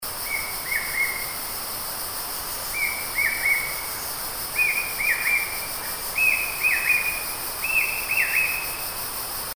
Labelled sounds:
Dark Hawk-Cuckoo (Hierococcyx bocki)
- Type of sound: song
- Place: Mount Kinabalu, Sabah, Borneo, Malaysia
- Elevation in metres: 1600
- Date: 2009-03-21 10:50
- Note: Upper end of Liwagu Trail. Bird not seen. Sometimes considered a seperate species Dark Hawk-Cuckoo Hierococcyx bocki